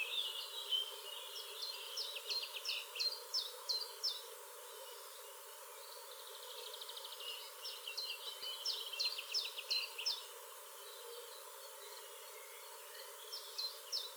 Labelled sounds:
Common Chiffchaff (Phylloscopus collybita)
- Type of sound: song